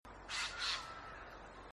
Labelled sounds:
Eurasian Jay (Garrulus glandarius)
- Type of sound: call
- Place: Margem do Rio Minho, Vila Nova de Cerveira, Viana do Castelo, Portugal
- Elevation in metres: 0
- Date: 2019-02-02 12:43